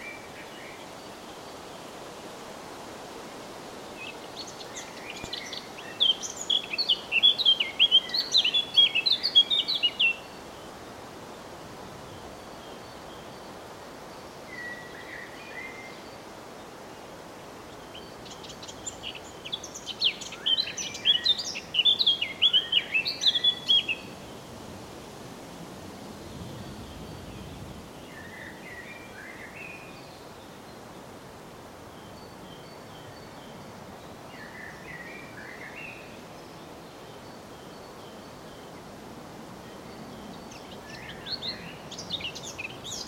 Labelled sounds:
Eurasian Blackcap (Sylvia atricapilla)